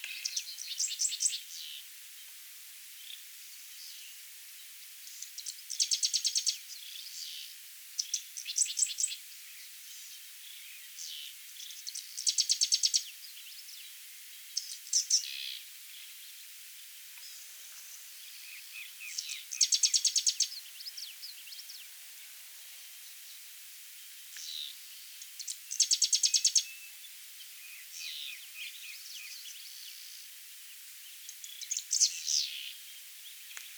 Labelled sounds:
Grass Wren (Cistothorus platensis)
- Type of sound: song